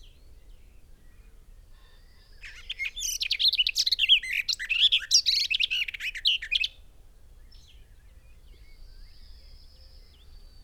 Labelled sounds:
Garden Warbler (Sylvia borin)
- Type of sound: song